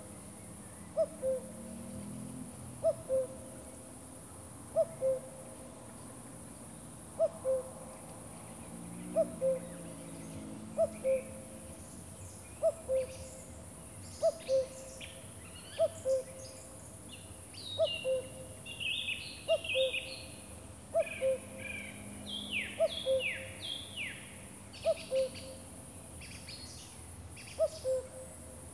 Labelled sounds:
Common Cuckoo (Cuculus canorus)